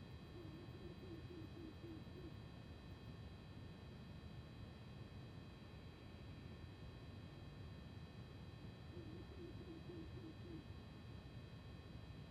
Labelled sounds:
Spectacled Imperial Pigeon (Ducula perspicillata)
- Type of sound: song